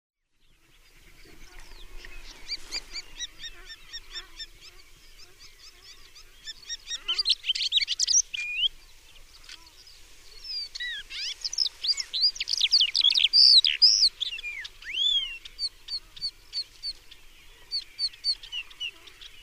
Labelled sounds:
Black Lark (Melanocorypha yeltoniensis)
- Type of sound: song
- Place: Maishukur, Kazakhstan
- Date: 2023-05-28 07:00